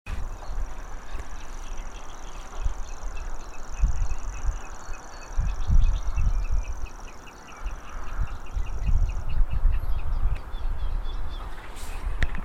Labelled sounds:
Common Grasshopper Warbler (Locustella naevia)
- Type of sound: song
- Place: Kaltbrunner Riet, Switzerland
- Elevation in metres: 400
- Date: 2016-05-03 10:30